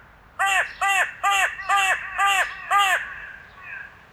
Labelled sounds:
Hooded Crow (Corvus cornix)
- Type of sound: call
- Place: Berlin-Kreuzberg, Mariannenplatz, Germany
- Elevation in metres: 40
- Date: 2023-06-27 07:35